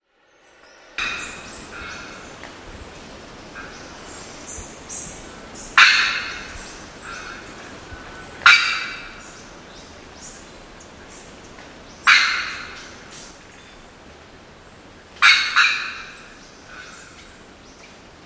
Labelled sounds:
Bearded Bellbird (Procnias averano)
- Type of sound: song
- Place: La Escalera, Bolívar, Venezuela
- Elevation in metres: 1400
- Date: 2010-12-19 00:00